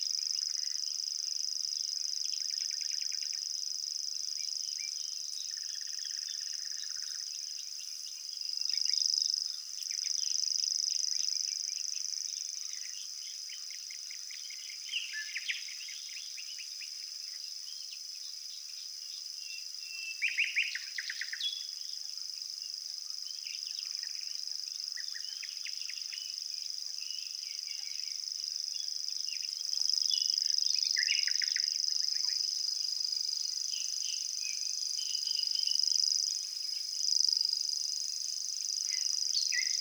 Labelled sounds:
Common Grasshopper Warbler (Locustella naevia)
- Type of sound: song